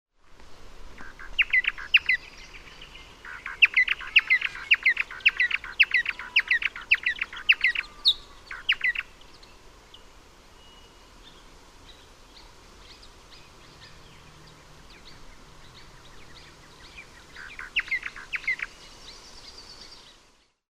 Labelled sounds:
Fuscous Honeyeater (Ptilotula fusca)
- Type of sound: call
- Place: Railway Dam, Victoria, Australia
- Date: 2023-10-14 15:00